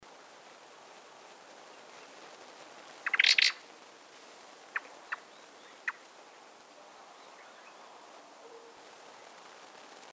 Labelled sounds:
Yemen Thrush (Turdus menachensis)
- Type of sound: call
- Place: Al Soudah Creek, السودة, Abha, Aseer Province, Saudi Arabia
- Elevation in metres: 2500